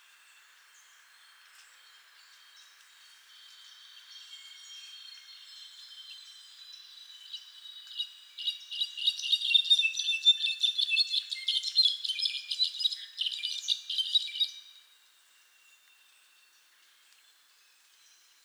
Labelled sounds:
Brown-backed Solitaire (Myadestes occidentalis)
- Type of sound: song